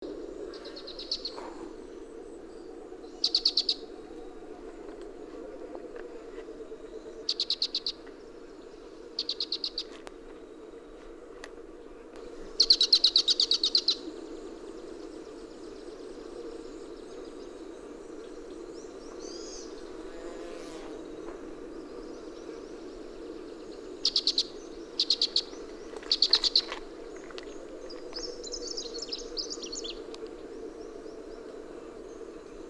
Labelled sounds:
Chabert Vanga (Leptopterus chabert)
- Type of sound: call
- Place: Vohibinany, Toamasina, Madagascar
- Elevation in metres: 30
- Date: 2010-11-24 18:00